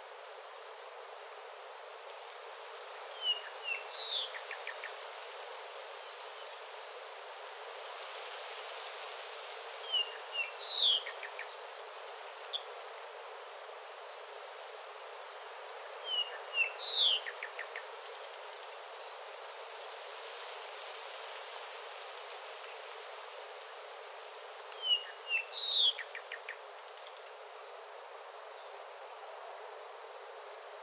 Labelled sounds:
Apapane (Himatione sanguinea)
- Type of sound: song